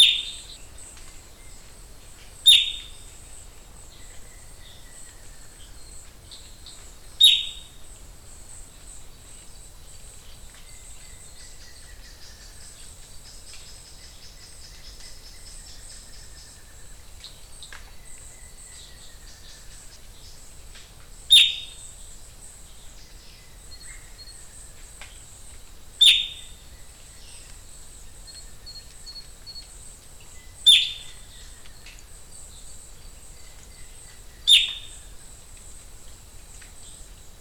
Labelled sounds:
Rufous-capped Antthrush (Formicarius colma)
- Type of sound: call